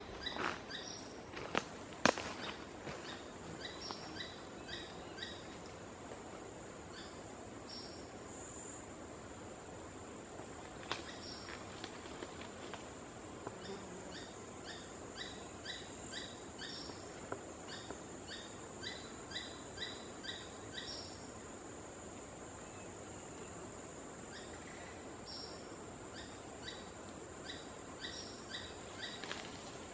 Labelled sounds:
Buff-throated Tody-Tyrant (Hemitriccus rufigularis)
- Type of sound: song
- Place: Nuevo Mundo, Resguardo Indígena Jardín de la Sierra, Orito, Putumayo, Colombia
- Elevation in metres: 1000
- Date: 2016-05-22 16:30
- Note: First records of Buff-throated Tody-tyrant (Hemitriccus rufigularis) for Colombia found in the SE Andean slopes of Putumayo